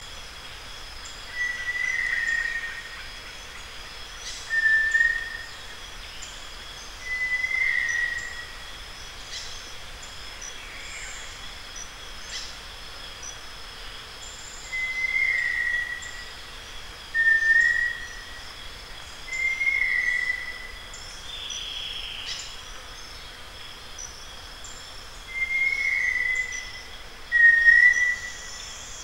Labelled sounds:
Little Tinamou (Crypturellus soui)
- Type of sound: song
- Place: Sabana de Piedra - Santa Maria road, Monagas, Venezuela
- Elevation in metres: 800
- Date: 2003-08-01 07:30
- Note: ID certainty 100%. (Archiv. tape 174 side B track 23 seq. A)